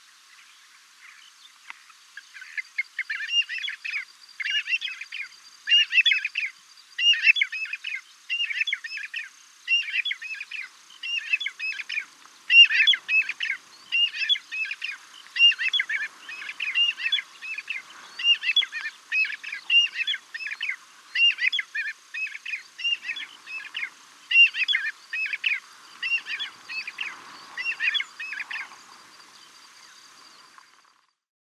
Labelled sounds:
Red-winged Francolin (Scleroptila levaillantii)
- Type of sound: song